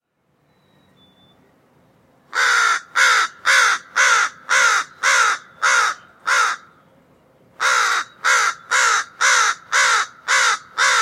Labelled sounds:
American Crow (Corvus brachyrhynchos)
- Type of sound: call
- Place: Logan, Cache County, Utah, United States
- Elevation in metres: 1400
- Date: 2014-06-06 12:56